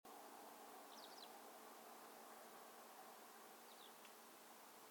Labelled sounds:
Eurasian Skylark (Alauda arvensis)
- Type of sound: nocturnal flight call
- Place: Arrondissement de Niort (near Sauzé-Vaussais), Deux-Sèvres, Nouvelle-Aquitaine, France
- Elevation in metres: 140
- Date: 2021-11-06 02:00